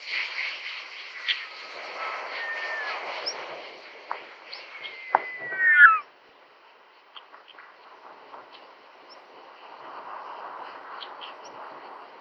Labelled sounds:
Short-toed Snake Eagle (Circaetus gallicus)
- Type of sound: flight call
- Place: Guzargues, Hérault, Occitanie, France
- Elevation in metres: 160
- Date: 2017-07-01 18:00
- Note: a pair flying together